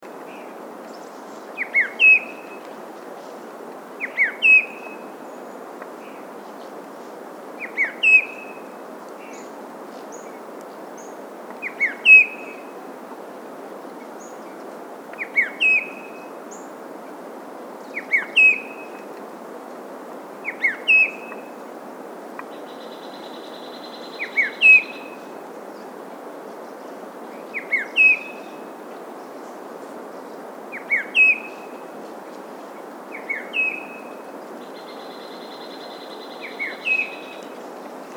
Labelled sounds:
Black-headed Shrike-babbler (Pteruthius rufiventer)
- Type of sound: song
- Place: Mishmi, above Hunli (3), Arunachal Pradesh, India
- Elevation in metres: 2600
- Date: 2013-04-08 16:05